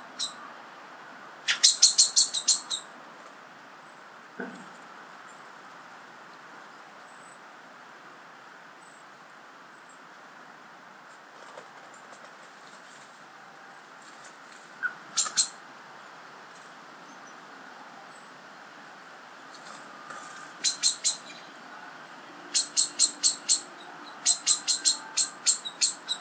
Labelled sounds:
Common Blackbird (Turdus merula)